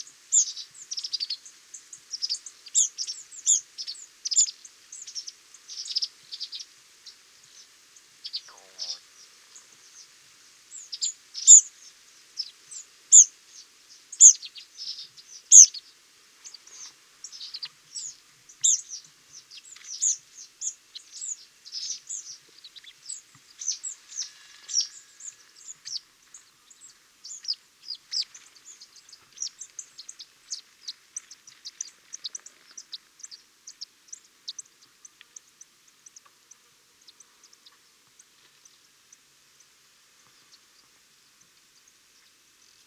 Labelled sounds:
Little Bunting (Emberiza pusilla)
- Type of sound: call
- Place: Argalant, Töv, Mongolia
- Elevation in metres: 1200
- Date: 2022-09-10 08:00